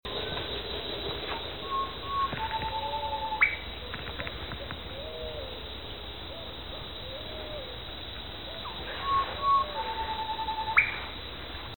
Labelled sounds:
Rufous-and-white Wren (Thryophilus rufalbus)
- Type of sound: song
- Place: Panama Summit Gardens, Panama
- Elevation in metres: 100
- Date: 2002-08-03